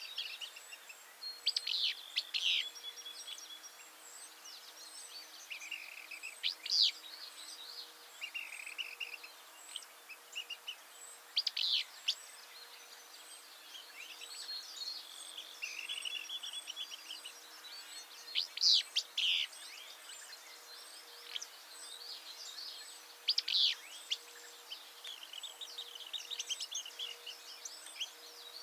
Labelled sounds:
Willow Flycatcher (Empidonax traillii)
- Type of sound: call